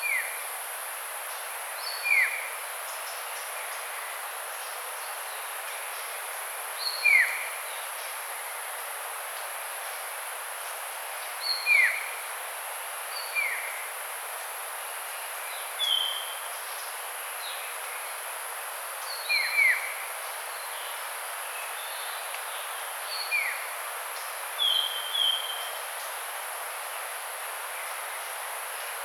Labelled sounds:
Waller's Starling (Onychognathus walleri)
- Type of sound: song